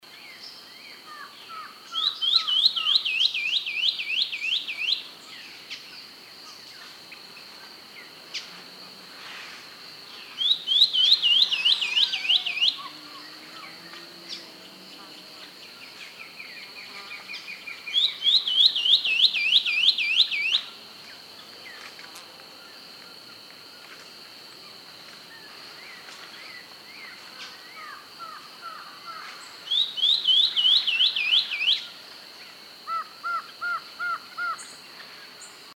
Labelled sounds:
Rose-breasted Chat (Granatellus pelzelni)
- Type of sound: song
- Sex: male
- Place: Floresta Amazonica Hotel, Alta Floresta, MT, Brazil
- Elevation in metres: 280
- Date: 2000-09-11 07:00
- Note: terra firme forest fragment - singing in vine tangle